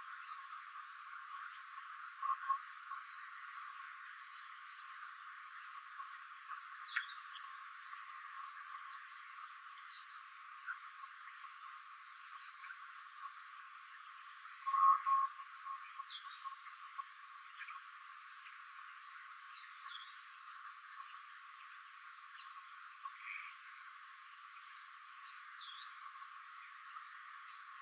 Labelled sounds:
Hawfinch (Coccothraustes coccothraustes)